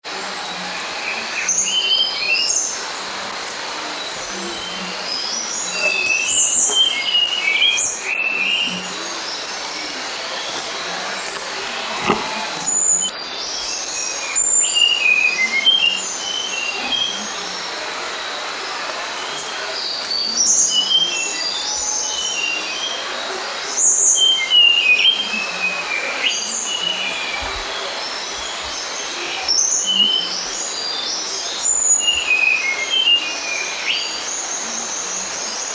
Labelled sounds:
Sulawesi Blue Flycatcher (Cyornis omissus)
- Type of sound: call, song
- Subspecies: omissus
- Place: Dumoga Bone National Park, Sulawesi, Indonesia
- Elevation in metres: 1300
- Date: 1989-07-20 08:30
- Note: Warbling varied fantail like song